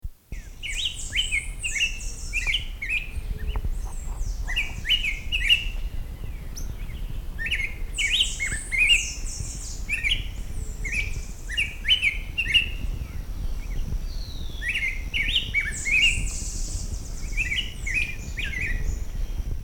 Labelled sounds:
Golden Grosbeak (Pheucticus chrysogaster)
- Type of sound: song
- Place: Jorupe reserve, east of Macará, Loja, Ecuador
- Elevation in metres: 500
- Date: 2005-04-16 10:00